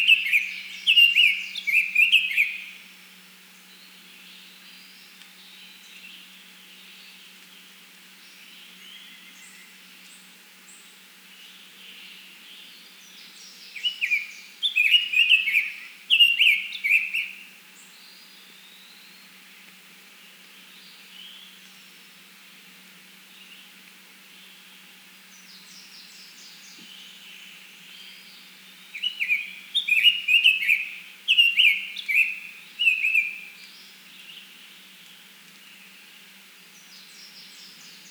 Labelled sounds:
Summer Tanager (Piranga rubra)
- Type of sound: song